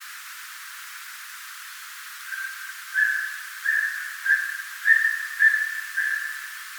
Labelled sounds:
Eurasian Pygmy Owl (Glaucidium passerinum)
- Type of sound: call
- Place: Siebentischwald, Augsburg, Bavarian Swabia, Bavaria, Germany
- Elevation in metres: 500
- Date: 2013-09-10
- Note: at riverside - in morning time about 07:00 h >> sound was trapped